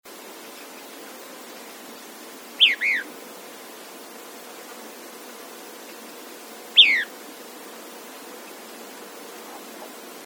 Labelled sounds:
Chilean Elaenia (Elaenia chilensis)
- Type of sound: call
- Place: Catamarca: between Las Juntas and La Silleta, Argentina
- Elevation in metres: 2000
- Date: 2022-11-24 09:55